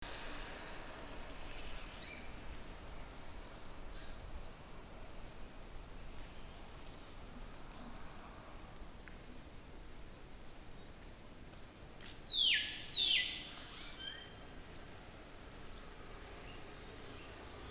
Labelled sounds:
Southern Hill Myna (Gracula indica)
- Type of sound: call
- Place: Old Valparai, India
- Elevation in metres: 1100
- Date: 2021-01-13 07:00